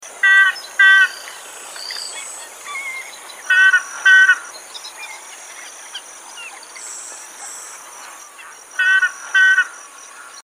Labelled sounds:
Sharp-tailed Ibis (Cercibis oxycerca)
- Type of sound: flight call
- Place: Hato El Cedral, Los Llanos, Venezuela
- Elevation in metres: 90
- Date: 2009-02-13